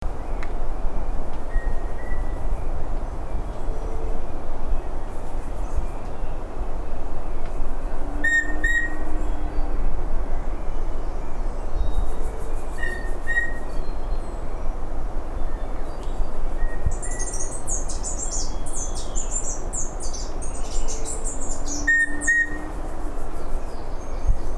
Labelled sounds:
Rufous-breasted Antthrush (Formicarius rufipectus)
- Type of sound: song
- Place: Distrito Metropolitano de Quito, Pichincha, Parroquia Nanegalito, Nueva Granada, Hacienda Los Yumbos, Ecuador
- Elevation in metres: 1600
- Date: 2020-08-16 06:14